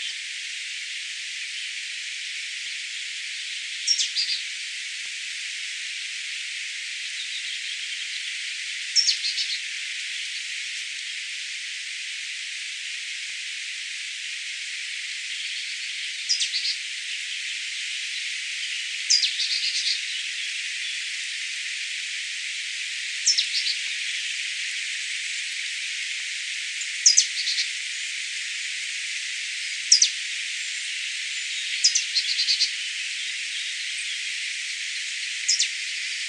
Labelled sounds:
Marsh Tit (Poecile palustris)
- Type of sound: call